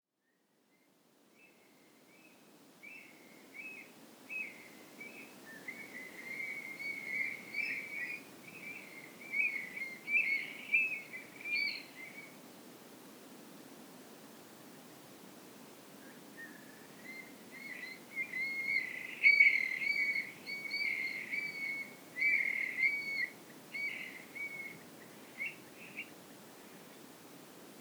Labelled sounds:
Eurasian Stone-curlew (Burhinus oedicnemus)
- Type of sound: call, song
- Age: adult
- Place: Lusignac, Les Roussies ouest, France
- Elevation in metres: 80
- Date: 2024-03-22 23:48
- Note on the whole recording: In the wind